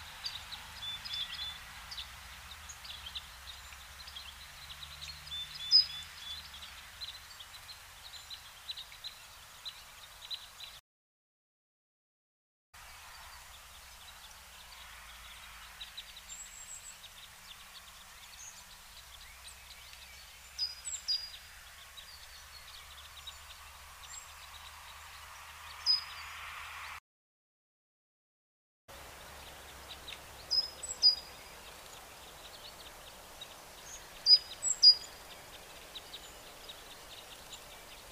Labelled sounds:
Great Tit (Parus major)
- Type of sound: call